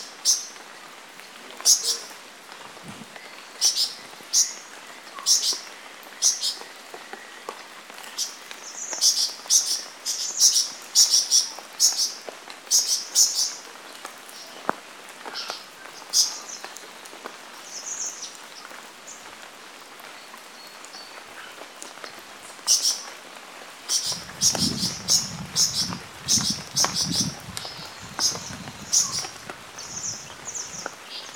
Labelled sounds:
Orange-bellied Leafbird (Chloropsis hardwickii)
- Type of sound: call